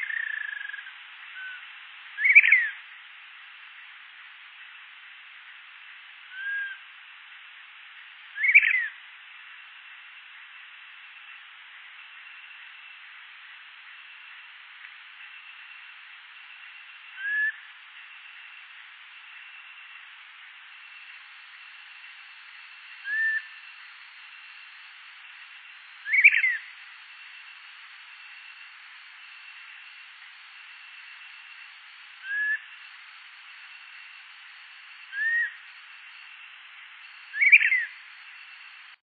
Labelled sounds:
Swainson's Flycatcher (Myiarchus swainsoni)
- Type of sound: song